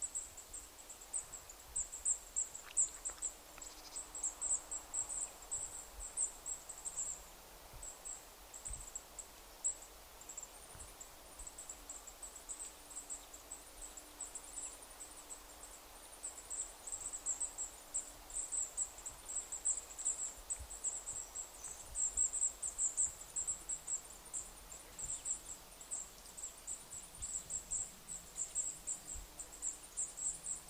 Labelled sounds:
Common Firecrest (Regulus ignicapilla)
- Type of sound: call